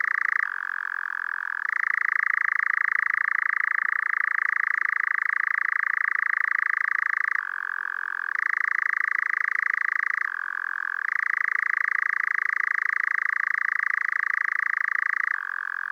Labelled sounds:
European Nightjar (Caprimulgus europaeus)
- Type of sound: Song